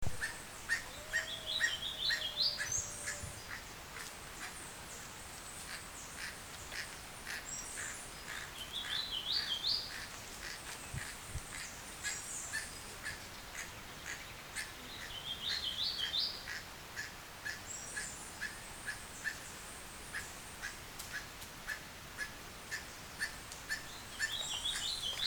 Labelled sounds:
White-throated Toucanet (Aulacorhynchus albivitta)
- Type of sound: song
- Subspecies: griseigularis
- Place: Reserva La Romera, Sabaneta, Antioquia, Colombia
- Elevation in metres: 1900
- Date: 2014-07-13 08:38